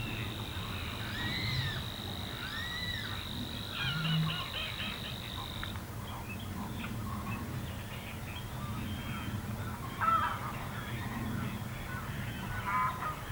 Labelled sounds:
Savi's Warbler (Locustella luscinioides)
- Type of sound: song